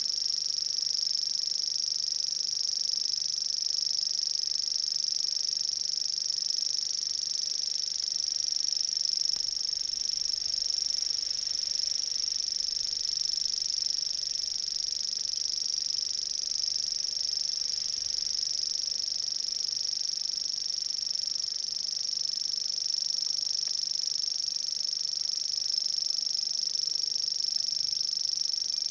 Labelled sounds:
Common Grasshopper Warbler (Locustella naevia)
- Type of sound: song